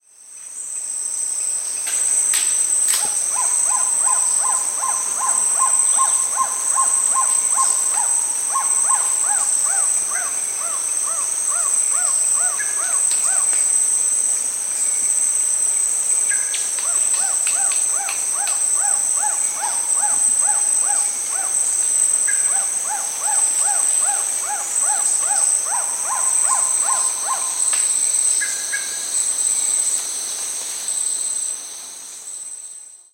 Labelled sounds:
Black-tailed Trogon (Trogon melanurus)
- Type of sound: song
- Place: Montsinéry, sentier du bagne des Annamites, French Guiana
- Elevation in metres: 20
- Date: 2019-10-05 10:30